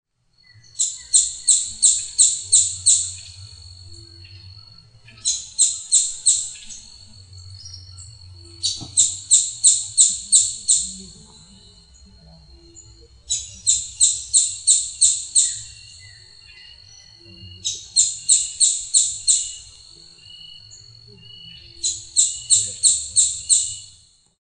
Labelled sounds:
Streak-capped Treehunter (Thripadectes virgaticeps)
- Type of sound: song
- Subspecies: sclateri
- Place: La Cumbre, Valle del Cauca, Colombia
- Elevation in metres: 2000
- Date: 2020-01-08 09:00